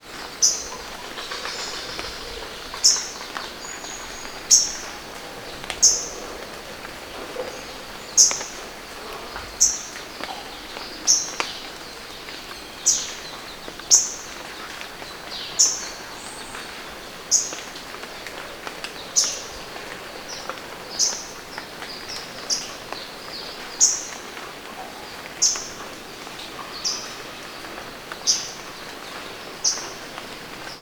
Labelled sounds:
Arctic Warbler (Phylloscopus borealis)
- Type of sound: call
- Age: adult
- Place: Junction of Lily Beach Rd and Linkwater Rd, Christmas Island, Australia
- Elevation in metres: 150
- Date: 2021-12-25 06:11
- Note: A recording of the contact call of an Arctic Warbler Phylloscopus borealis. This is the first confirmed Arctic Warbler detected on Christmas Island, Australia, although it has been detected before on Cocos (Keeling) Islands and Ashmore Reef. The Arctic Warbler is calling regularly at roughly 1.7 second intervals throughout the recording. Background bird species are quiet but there is water dripping from leaves following rain . The recording has not been filtered but has been clipped from the original recording and amplified to this level